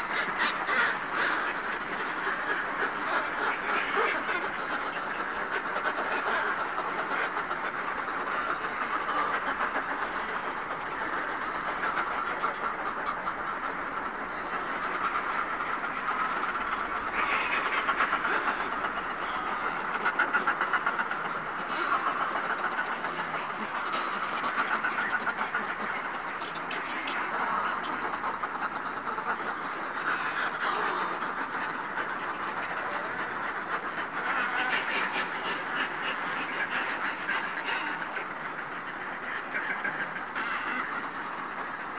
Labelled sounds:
Northern Fulmar (Fulmarus glacialis)
- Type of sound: song